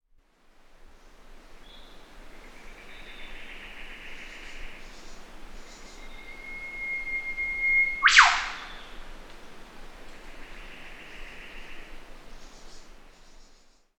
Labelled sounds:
Eastern Whipbird (Psophodes olivaceus)
- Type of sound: song
- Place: Mt. Lewis, Julatten, Queensland, Australia
- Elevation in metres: 1000
- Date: 2011-07-24 06:30